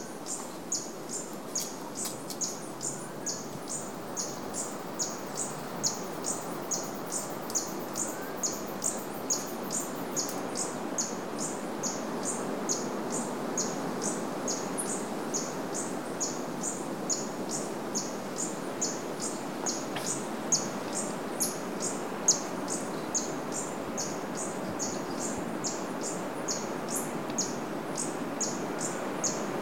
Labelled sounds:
Lesser Violetear (Colibri cyanotus)
- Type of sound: song